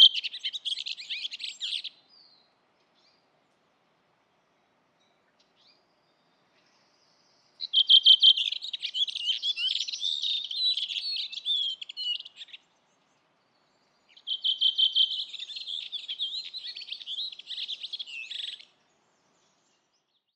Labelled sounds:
Redwing (Turdus iliacus)
- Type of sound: song